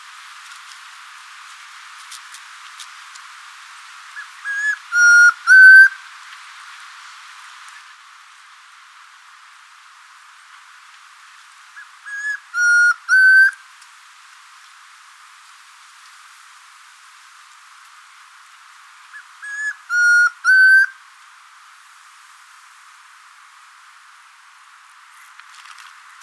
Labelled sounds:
Chestnut-crowned Antpitta (Grallaria ruficapilla)
- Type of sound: song
- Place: Cajamarca, Tolima, Colombia
- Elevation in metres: 2750
- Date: 2013-03-21 14:00
- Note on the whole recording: Ref: OHM 327. Regrabación de XC127872 en matorral en regeneración al borde del camino